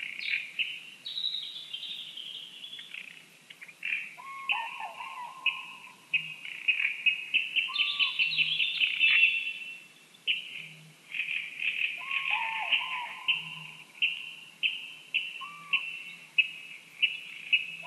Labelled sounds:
Water Rail (Rallus aquaticus)
- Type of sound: song